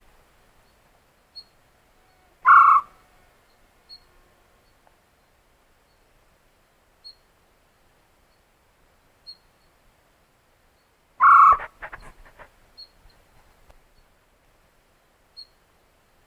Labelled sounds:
Arabian Scops Owl (Otus pamelae)
- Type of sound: song
- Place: Ayn Hamran, Dhofar, Oman
- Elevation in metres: 90
- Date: 2013-02-05 23:30